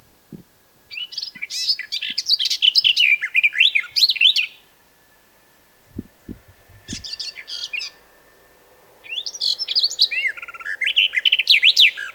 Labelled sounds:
Garden Warbler (Sylvia borin)
- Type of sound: song
- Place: Viborg, Viborg Municipality, Central Denmark Region, Denmark
- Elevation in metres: 40
- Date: 2020-06-18 22:10